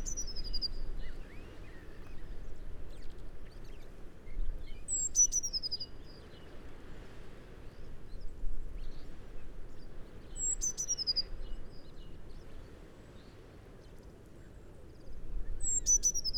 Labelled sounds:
Eurasian Blue Tit (Cyanistes caeruleus)
- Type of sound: call